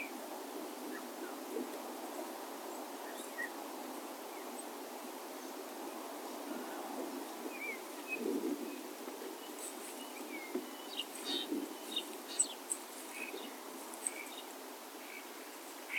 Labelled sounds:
Common Starling (Sturnus vulgaris)